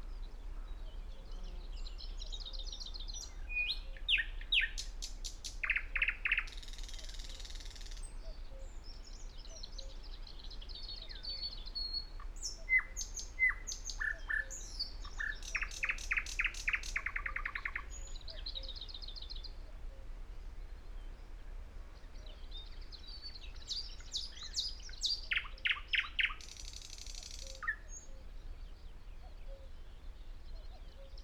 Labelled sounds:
Thrush Nightingale (Luscinia luscinia)
- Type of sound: song